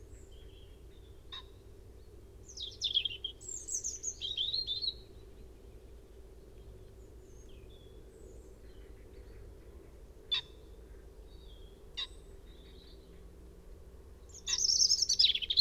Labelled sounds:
European Robin (Erithacus rubecula)
- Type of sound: song
- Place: Ryedale District (near West Lutton), North Yorkshire, England, United Kingdom
- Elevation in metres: 100
- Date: 2015-10-10 08:14
- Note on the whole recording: Robin song ... not filtered ... parabolic